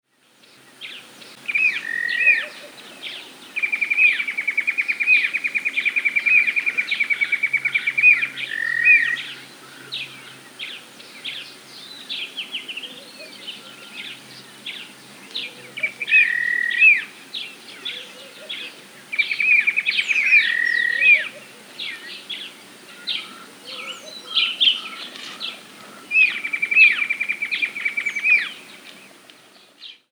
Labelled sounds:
Brubru (Nilaus afer)
- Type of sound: song
- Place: Bushwillow Estate, Vaalkop Dam Nature Reserve, near Beestekraal, North West, South Africa
- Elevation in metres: 1000
- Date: 2016-12-24 13:00
- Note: Such a beautiful, classic sound of the bushveld!